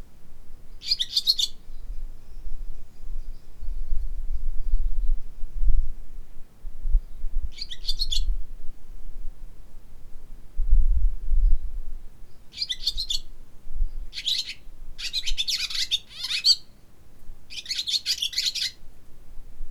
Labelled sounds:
Barn Swallow (Hirundo rustica)
- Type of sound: call